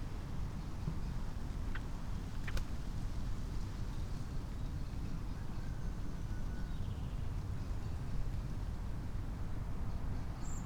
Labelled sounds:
Common Blackbird (Turdus merula)
- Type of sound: call